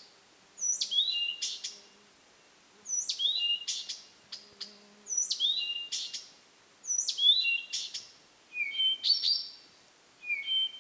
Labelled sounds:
Blyth's Reed Warbler (Acrocephalus dumetorum)
- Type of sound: song